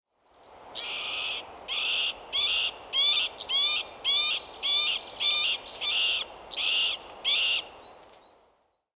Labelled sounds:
Middle Spotted Woodpecker (Dendrocoptes medius)
- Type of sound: song
- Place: Niepołomice Forest, Wieliczka County, Lesser Poland Voivodeship, Poland
- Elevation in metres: 200
- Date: 2024-03-31 14:10